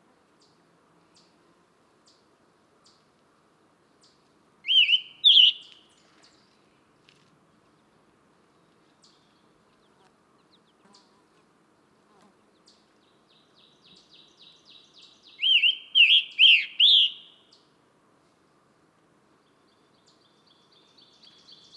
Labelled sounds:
Scarlet Tanager (Piranga olivacea)
- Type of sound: song